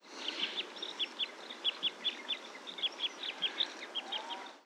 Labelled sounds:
Parrot Crossbill (Loxia pytyopsittacus)
- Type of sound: flight call
- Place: Stor-Bränntjärnmyran, Vindeln Municipality, Västerbottens län, Sweden
- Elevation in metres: 220
- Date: 2021-11-16 10:00